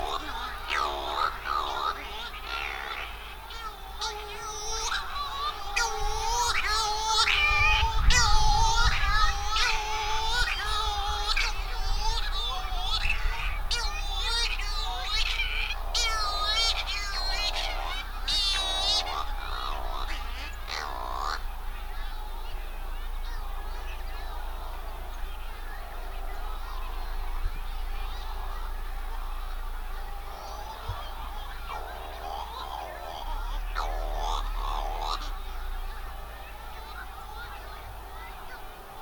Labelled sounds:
Scopoli's Shearwater (Calonectris diomedea)
- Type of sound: song
- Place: Lampedusa e Linosa (near Linosa), Province of Agrigento, Sicily, Italy
- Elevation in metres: 10
- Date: 2021-10-19 05:50